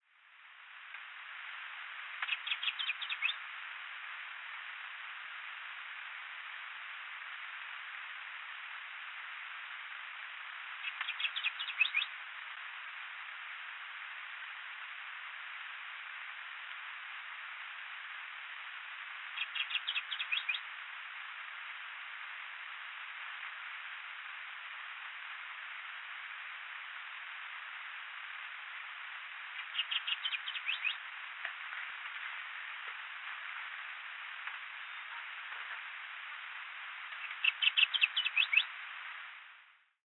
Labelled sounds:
Kirtland's Warbler (Setophaga kirtlandii)
- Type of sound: song
- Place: Curtis & Kobbs Rd, Michigan, United States
- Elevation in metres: 240
- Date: 2019-05-13 07:45
- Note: Natural vocalization of single male in Jack Pine habitat in the rain